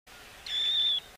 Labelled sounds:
Dunlin (Calidris alpina)
- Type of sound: call
- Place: salinas de bonanza, sanlúcar de barrameda, cádiz, andalucía, Spain
- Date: 2016-08-07